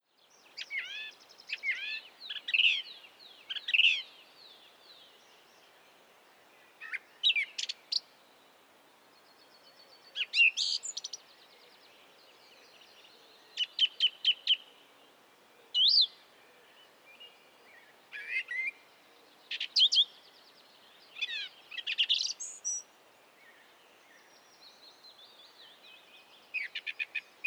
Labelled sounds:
Song Thrush (Turdus philomelos)
- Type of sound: song
- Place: Võiera, Põhja-Pärnumaa Rural Municipality, Pärnu maakond, Estonia
- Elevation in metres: 40
- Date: 2022-05-24 09:00